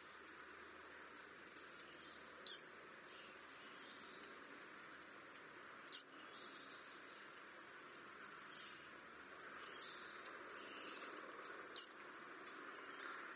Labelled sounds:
European Robin (Erithacus rubecula)
- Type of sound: call